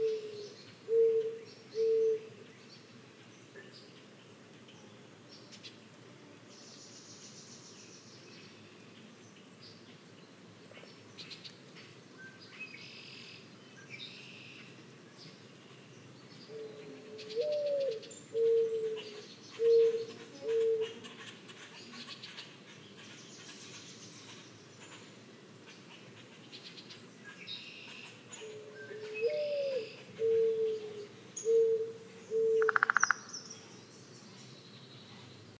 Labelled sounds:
Mourning Dove (Zenaida macroura)
- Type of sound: song